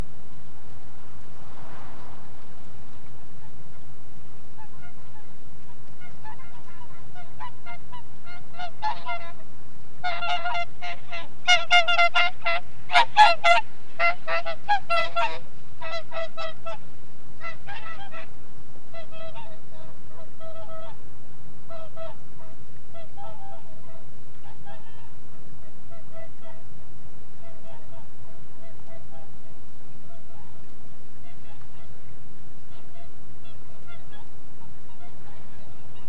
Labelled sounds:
Whooper Swan (Cygnus cygnus)
- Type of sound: nocturnal flight call
- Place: Carne, Wexford, County Wexford, Ireland
- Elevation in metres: 0
- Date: 2022-12-05 02:00